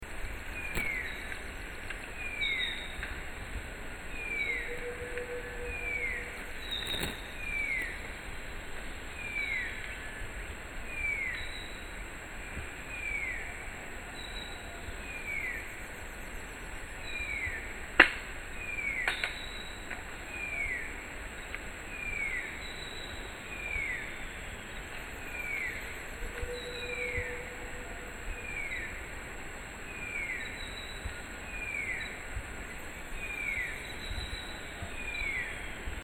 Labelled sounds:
Slaty-capped Shrike-Vireo (Vireolanius leucotis)
- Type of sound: song
- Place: Machadinho d'Oeste, Rondônia, Brazil
- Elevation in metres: 90
- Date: 2014-02-09 07:30